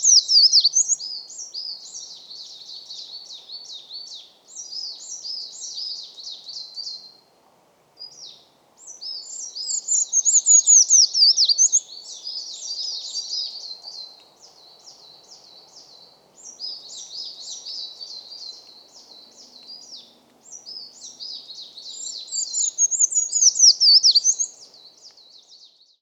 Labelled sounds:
Eurasian Treecreeper (Certhia familiaris)
- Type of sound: song